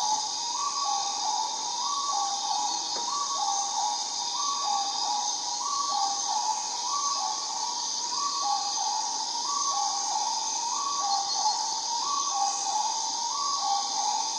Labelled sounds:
Starred Wood Quail (Odontophorus stellatus)
- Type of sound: song